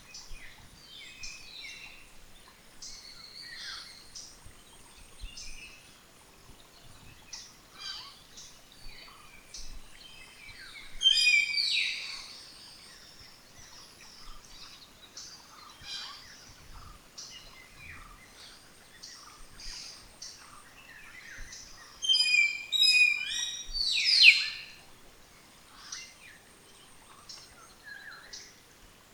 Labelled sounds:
Southern Hill Myna (Gracula indica)
- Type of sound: call